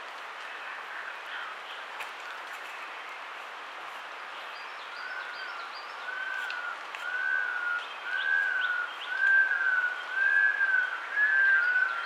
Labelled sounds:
Barred Long-tailed Cuckoo (Cercococcyx montanus)
- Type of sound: song